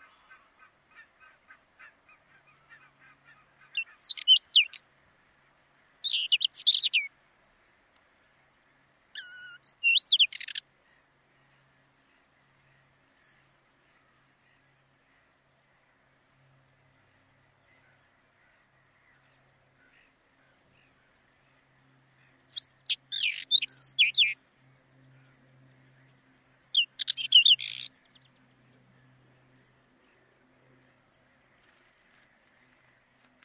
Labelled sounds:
Whinchat (Saxicola rubetra)